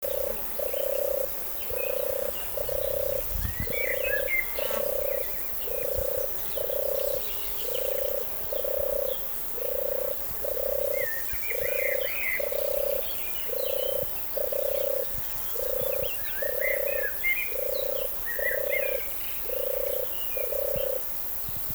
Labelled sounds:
European Turtle Dove (Streptopelia turtur)
- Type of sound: song
- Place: Jardanhaza, Hungary
- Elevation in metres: 300
- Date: 2011-06-25